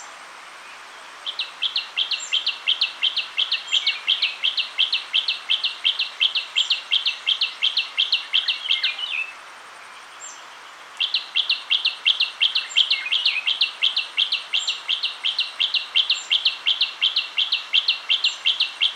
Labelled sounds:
Grey Apalis (Apalis cinerea)
- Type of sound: song